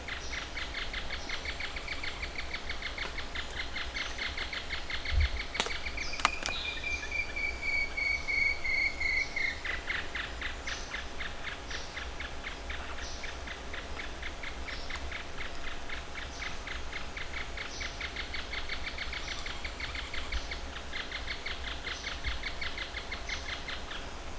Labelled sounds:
Long-tailed Woodcreeper (Deconychura longicauda)
- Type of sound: call, song
- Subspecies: zimmeri
- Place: Reserva Biologica do Gurupi, Brazil
- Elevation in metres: 190
- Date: 2017-12-10 07:30